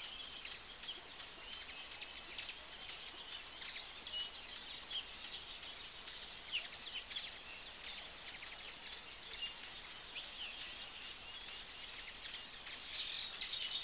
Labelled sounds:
Common Linnet (Linaria cannabina)